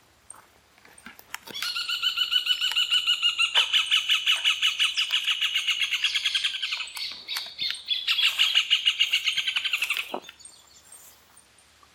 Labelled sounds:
Rufous Hornero (Furnarius rufus)
- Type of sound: song
- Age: adult
- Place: Taquaral de Goiás, Taquaral de Goiás, Goiás, Brazil
- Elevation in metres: 750
- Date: 2022-01-27 10:03